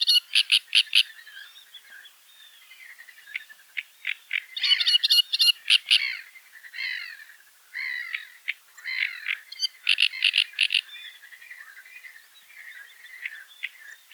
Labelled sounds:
Great Reed Warbler (Acrocephalus arundinaceus)
- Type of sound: song